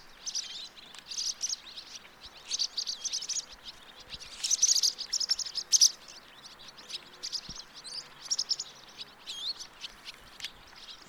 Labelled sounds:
Barn Swallow (Hirundo rustica)
- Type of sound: call